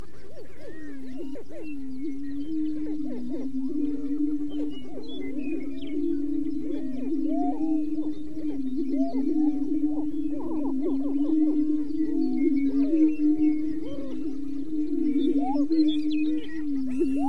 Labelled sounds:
Greater Prairie Chicken (Tympanuchus cupido)
- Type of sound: call, drumming, song
- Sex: male
- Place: Bledsoe Ranch (PRIVATE), Wray, Yuma County, Colorado, United States
- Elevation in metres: 1100
- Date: 2016-04-15 05:51
- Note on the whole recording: A lek of 29 birds including 26 males. They were displaying, feet drumming, sparing, hoping up and down while engaging other males and resting. It was 20 minutes prior to sunrise. Near the end of the recording are several males flying off to a different part of the lek